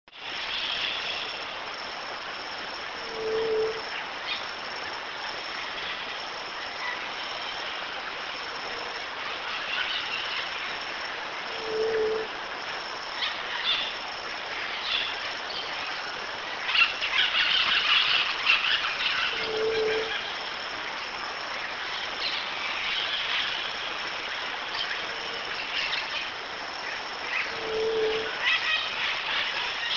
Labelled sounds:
White-tipped Dove (Leptotila verreauxi)
- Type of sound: song
- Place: Guarani de Goiás, Guarani de Goiás, Goiás, Brazil
- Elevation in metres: 605
- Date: 2014-08-20 17:00
- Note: Road near Terra Ronca cave entrance and Lapa stream